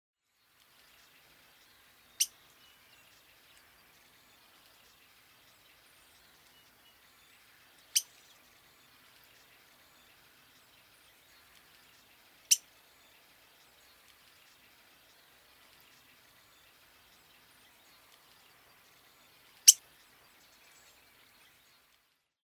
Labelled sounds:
Black-headed Grosbeak (Pheucticus melanocephalus)
- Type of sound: call
- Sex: male
- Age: adult
- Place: Kern National Wildlife Refuge, Kern County, California, United States
- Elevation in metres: 60
- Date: 2022-04-07 07:13